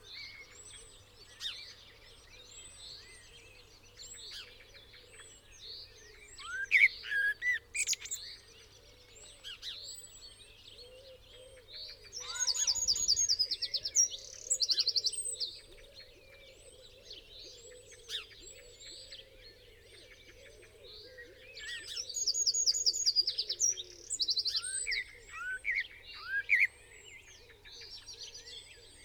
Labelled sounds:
Common Blackbird (Turdus merula)